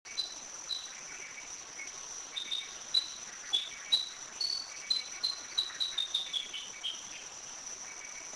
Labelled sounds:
Olive Sunbird (Cyanomitra olivacea)
- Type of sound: song
- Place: Wli-Todzi, above Wli Falls near Hohoe, Volta, Ghana
- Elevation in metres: 700
- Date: 2013-06-18 07:00
- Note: coming from forested area; presumably a small bird; was originally posted as a mystery bird